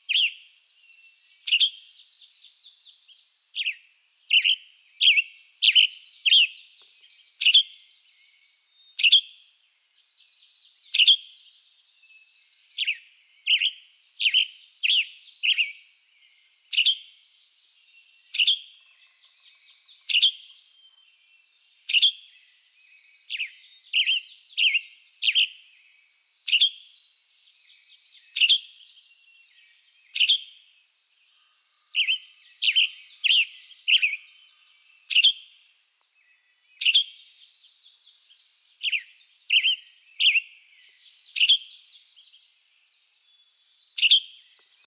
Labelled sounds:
Western Tanager (Piranga ludoviciana)
- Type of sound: dawn song